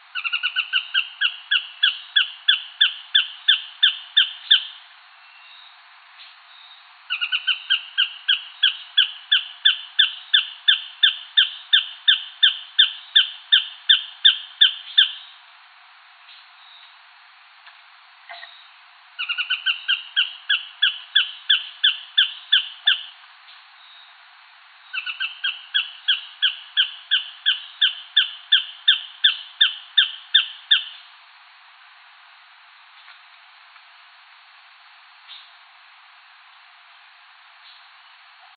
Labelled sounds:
Choco Tapaculo (Scytalopus chocoensis)
- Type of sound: song